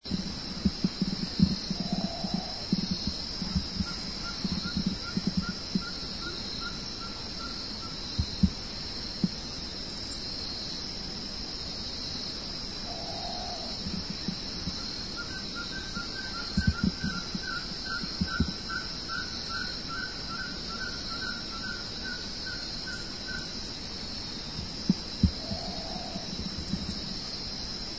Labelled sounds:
Ferruginous Pygmy Owl (Glaucidium brasilianum)
- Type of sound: song
- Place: 'Blue-throated Macaw lodge', Bolivia
- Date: 2000-10-06